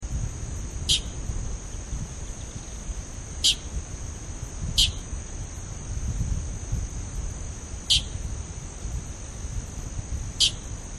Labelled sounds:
Chalk-browed Mockingbird (Mimus saturninus)
- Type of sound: call
- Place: Banhado do Maçarico region, Rio Grande, Rio Grande do Sul, Brazil
- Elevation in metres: 3
- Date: 2012-02-07 08:00